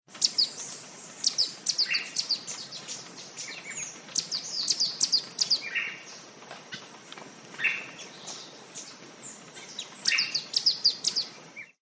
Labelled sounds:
Streak-capped Antwren (Terenura maculata)
- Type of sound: song
- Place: Ubatuba, SP. Folha Seca, Brazil
- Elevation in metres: 10
- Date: 2010-12-28 10:30